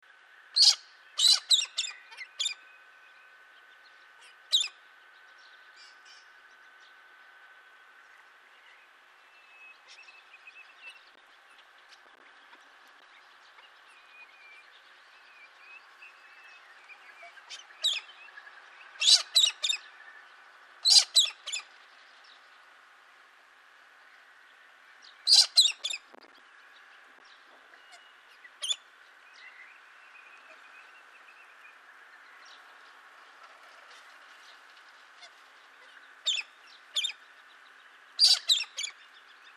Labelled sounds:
Galah (Eolophus roseicapilla)
- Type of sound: call
- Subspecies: roseicapilla
- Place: Australia Nallan Station, Australia
- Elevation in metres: 450
- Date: 2009-10-19